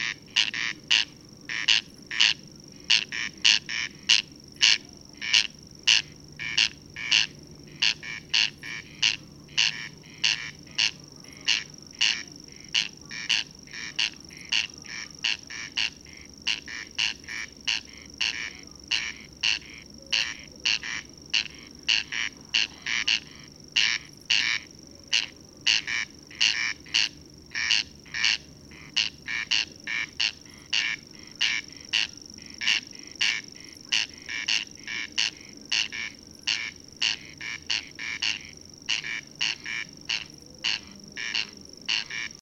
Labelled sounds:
Corn Crake (Crex crex)
- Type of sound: song